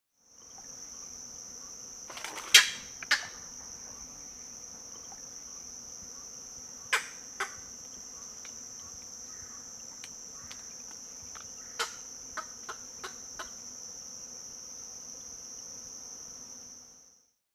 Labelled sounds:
Green Heron (Butorides virescens)
- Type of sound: call
- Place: Gumbo Limbo Trail, Everglades National Park, Florida, United States
- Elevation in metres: 0
- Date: 2014-05-26 07:27
- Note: in small pond in subtropical hammock perhaps agitated by me or Barred Owl perched above